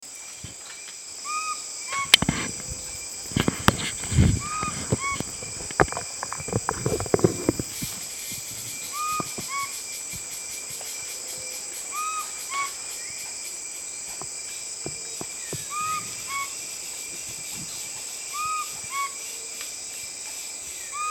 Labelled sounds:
Large-headed Flatbill (Ramphotrigon megacephalum)
- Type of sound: song
- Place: Pantiacolla, Madre de Dios, Peru
- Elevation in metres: 450
- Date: 2011-10-14
- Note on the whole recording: response very well to the play back and always inside the bamboo forest